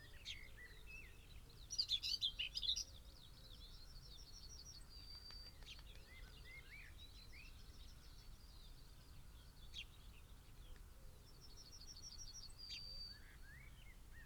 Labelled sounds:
Common Whitethroat (Curruca communis)
- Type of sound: song